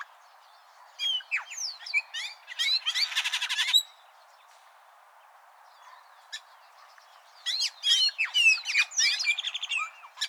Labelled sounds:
Austral Blackbird (Curaeus curaeus)
- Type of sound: song